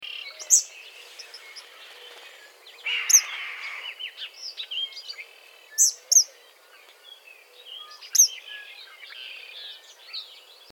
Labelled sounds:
Eastern Kingbird (Tyrannus tyrannus)
- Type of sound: call
- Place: Duck Creek SWA, Logan Co., Colorado, United States
- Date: 2007-05-24 10:10